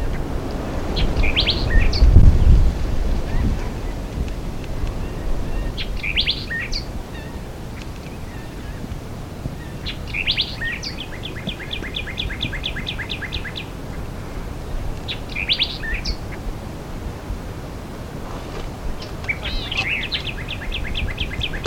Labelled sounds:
White-eyed Vireo (Vireo griseus)
- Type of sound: song